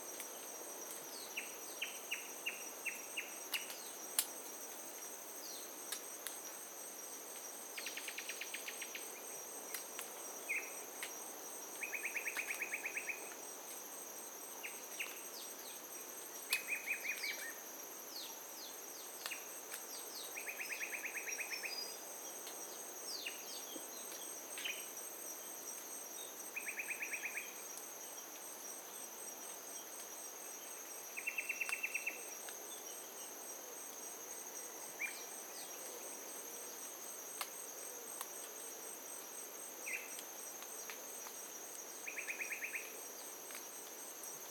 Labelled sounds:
Grey-eared Honeyeater (Lichmera incana)
- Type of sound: song